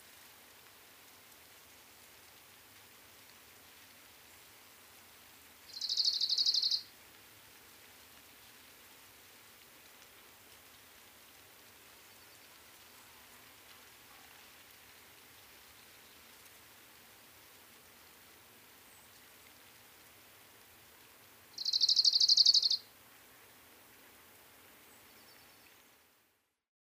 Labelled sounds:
Orange-crowned Warbler (Leiothlypis celata)
- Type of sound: song